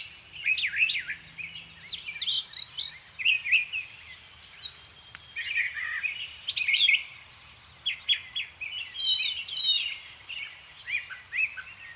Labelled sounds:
Brown Thrasher (Toxostoma rufum)
- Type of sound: song